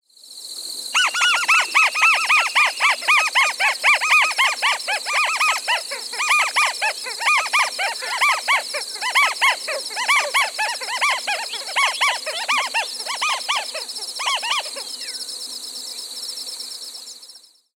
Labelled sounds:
White-browed Crake (Poliolimnas cinereus)
- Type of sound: song
- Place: Georgetown, Etheridge Shire, Queensland, Australia
- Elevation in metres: 260
- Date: 2022-02-03 07:30